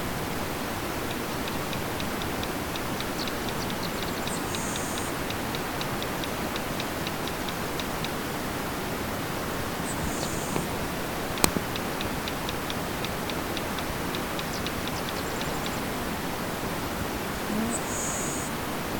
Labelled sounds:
Yellow Rail (Coturnicops noveboracensis)
- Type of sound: Song